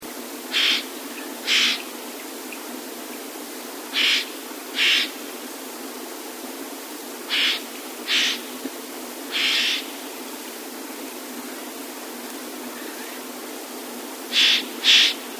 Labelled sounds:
White-collared Jay (Cyanolyca viridicyanus)
- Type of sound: call
- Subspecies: viridicyanus
- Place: Old rd Cochabamba - V. Tunari, Camp 1; Carrasco NP, Cochabamba, Bolivia
- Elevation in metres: 2500
- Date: 1996-06-24 18:00
- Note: A group of at least three birds